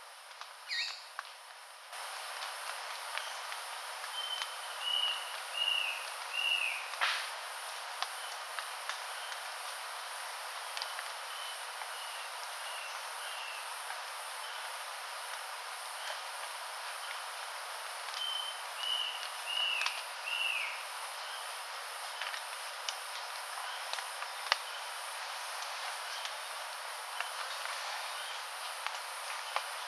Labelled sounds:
Brush Cuckoo (Cacomantis variolosus)
- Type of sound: song